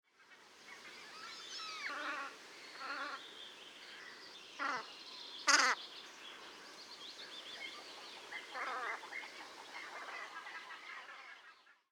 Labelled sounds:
Velvet Scoter (Melanitta fusca)
- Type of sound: flight call, song
- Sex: female
- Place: Stora Karlsö, Gotland, Sweden
- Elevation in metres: 30
- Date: 2019-06-05 05:15